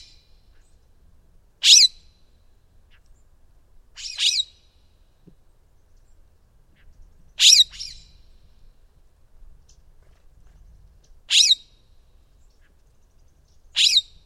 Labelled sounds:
Woodhouse's Scrub Jay (Aphelocoma woodhouseii)
- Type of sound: call